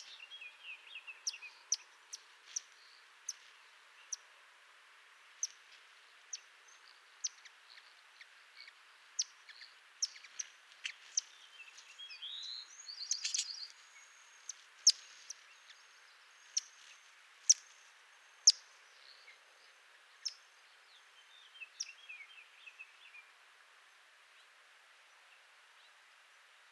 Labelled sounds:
Rivoli's Hummingbird (Eugenes fulgens)
- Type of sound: call